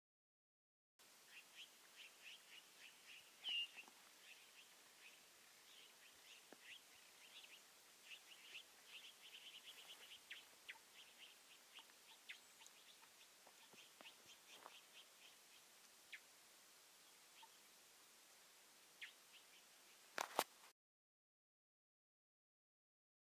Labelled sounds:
Hermit Thrush (Catharus guttatus)
- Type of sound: call
- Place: Arteaga, Coahuila de Zaragoza, Mexico
- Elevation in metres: 2000
- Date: 2017-10-15 10:30